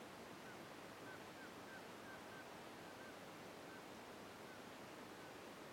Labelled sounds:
Common Scoter (Melanitta nigra)
- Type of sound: nocturnal flight call
- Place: Great Britain (near Bangor), Gwynedd, Wales, United Kingdom
- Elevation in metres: 60
- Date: 2021-04-13 22:30